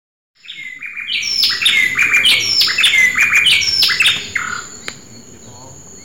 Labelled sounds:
Bay Wren (Cantorchilus nigricapillus)
- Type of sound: song
- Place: Near Lake Arenal, Alajuela, Costa Rica
- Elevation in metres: 600
- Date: 2016-08-07 09:30